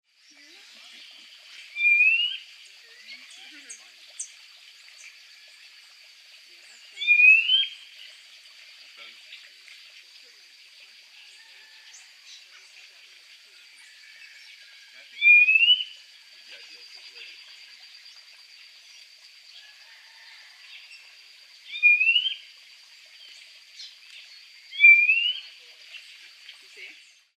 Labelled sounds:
Ecuadorian Thrush (Turdus maculirostris)
- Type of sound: call
- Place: Mindo, Pichincha, Ecuador
- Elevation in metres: 1200
- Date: 2013-12-05 07:34